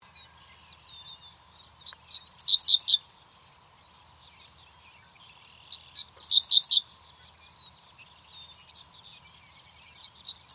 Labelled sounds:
Dickcissel (Spiza americana)
- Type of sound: song
- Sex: male
- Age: adult
- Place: Benton (near Burlington), Des Moines County, Iowa, United States
- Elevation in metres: 220
- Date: 2020-07-23 07:00
- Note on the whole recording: About 10m away in soybean field